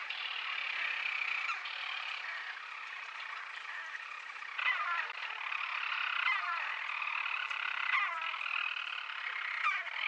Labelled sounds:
European Storm Petrel (Hydrobates pelagicus)